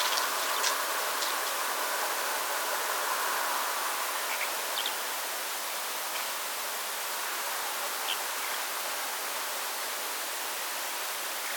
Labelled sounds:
Eurasian Skylark (Alauda arvensis)
- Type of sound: nocturnal flight call